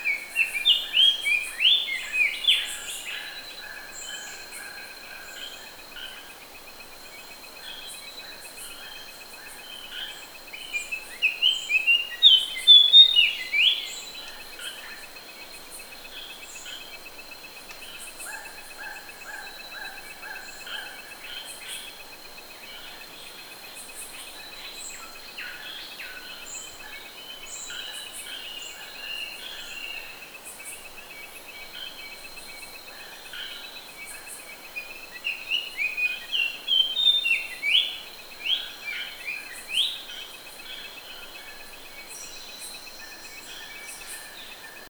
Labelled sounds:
Brown Fantail (Rhipidura drownei)
- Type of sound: song